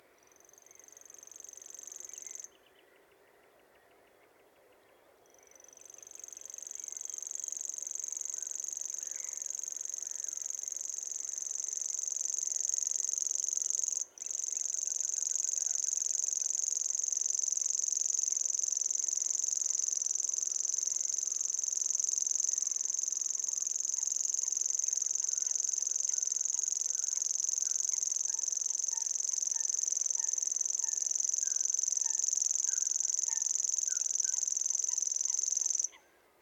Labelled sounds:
Common Grasshopper Warbler (Locustella naevia)
- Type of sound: song
- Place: Hensies, Hainaut, Wallonie, Belgium
- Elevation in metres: 20
- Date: 2020-04-14 21:00